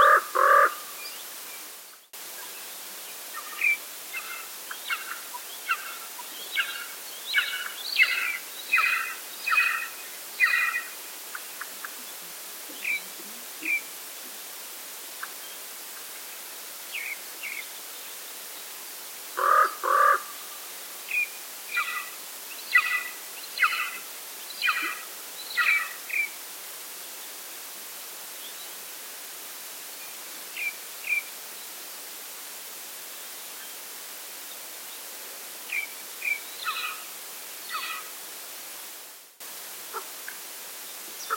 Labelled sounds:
Golden Eagle (Aquila chrysaetos)